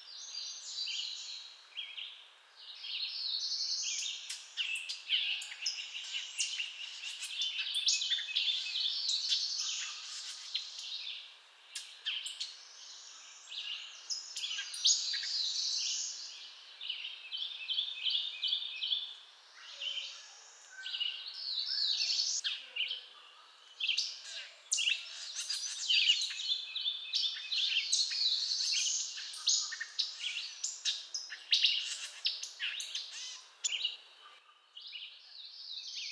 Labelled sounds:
White-eyed Vireo (Vireo griseus)
- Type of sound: song